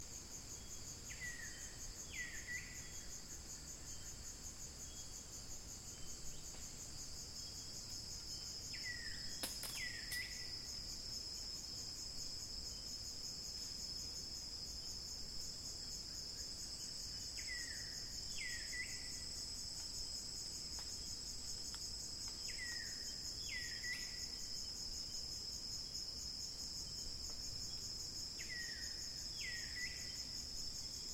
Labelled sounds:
African Emerald Cuckoo (Chrysococcyx cupreus)
- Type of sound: song
- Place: Parc National du Banco, Ivory Coast
- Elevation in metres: 30
- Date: 2014-11-07 11:00